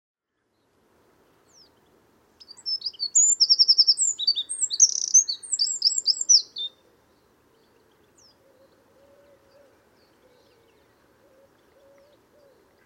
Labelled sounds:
Eurasian Wren (Troglodytes troglodytes)
- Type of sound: song
- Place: Uitkerkse polders, West-Vlaanderen, Belgium
- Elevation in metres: 0
- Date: 2020-09-10 08:30